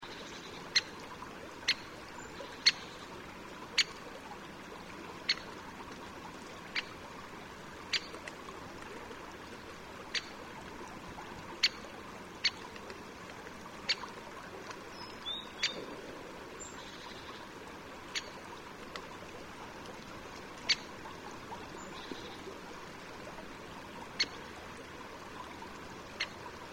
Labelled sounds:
Great Spotted Woodpecker (Dendrocopos major)
- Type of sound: call, flight call
- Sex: male
- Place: Abrera, El Baix Llobregat, Catalunya, Spain
- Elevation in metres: 100
- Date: 2020-12-27 10:00
- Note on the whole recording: Perched on a poplar, typical call and call in flight when the bird flies away. Despite the proximity to the bird the level of this flight call is very soft (0:57)